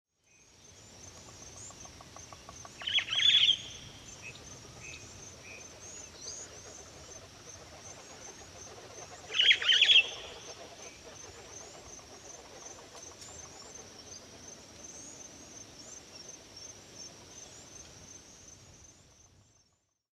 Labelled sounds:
Cape Starling (Lamprotornis nitens)
- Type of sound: flight call
- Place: Manyeleti Game Reserve, South Africa
- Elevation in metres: 360
- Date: 2023-08-30 07:30